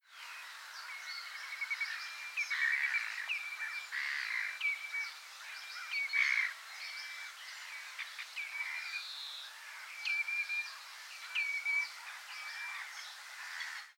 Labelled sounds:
Common Redshank (Tringa totanus)
- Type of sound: call
- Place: Vorpommern-Greifswald (near Bugewitz), Mecklenburg-Vorpommern, Germany
- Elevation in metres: 0
- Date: 2022-06-09 17:30